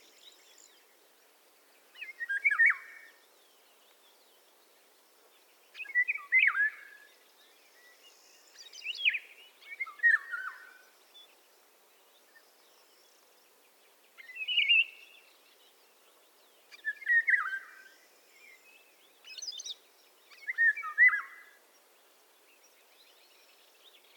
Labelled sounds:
Eurasian Golden Oriole (Oriolus oriolus)
- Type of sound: call